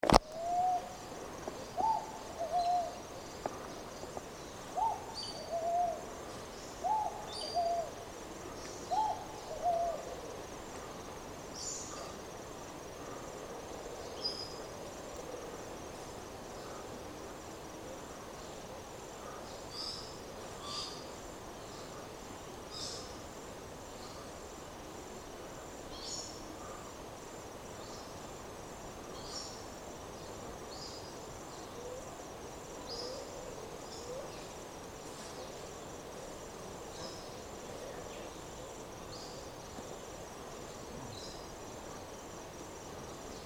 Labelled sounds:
MacKinlay's Cuckoo-Dove (Macropygia mackinlayi)
- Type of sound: call
- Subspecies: mackinlayi
- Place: Loru, Espiritu Santo, Vanuatu
- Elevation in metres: 20
- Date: 2013-09-13 09:00